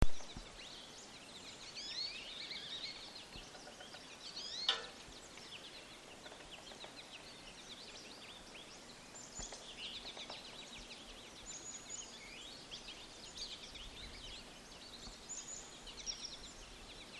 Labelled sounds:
American Goldfinch (Spinus tristis)
- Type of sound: call, song
- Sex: female, male
- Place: Réserve nationale de faune du cap Tourmente, Saint-Joachim, Qc., Canada
- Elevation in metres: 10
- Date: 2014-02-12 10:30
- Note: Aux mangeoires et dans les arbres au dessus